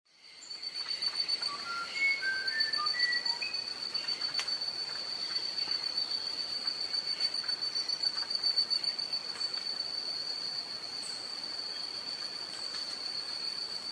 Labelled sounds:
Musician Wren (Cyphorhinus arada)
- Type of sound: song
- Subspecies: salvini
- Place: Bosque Protector Colonso, Tena, Napo, Ecuador
- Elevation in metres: 1100
- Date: 2011-12-12 07:00